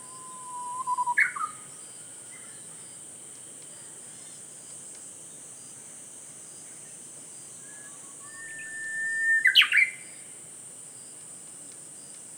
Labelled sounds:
Japanese Bush Warbler (Horornis diphone)